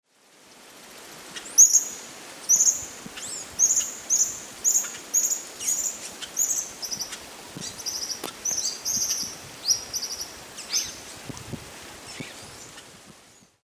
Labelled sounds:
Tropical Kingbird (Tyrannus melancholicus)
- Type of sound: call, song
- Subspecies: melancholicus
- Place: ACM Riberas del Zamora, Limón Indanza, Morona Santiago, Ecuador
- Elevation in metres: 650
- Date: 2014-01-21 17:30